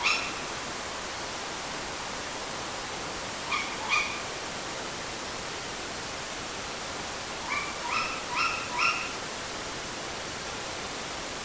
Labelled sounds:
Tawny Owl (Strix aluco)
- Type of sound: call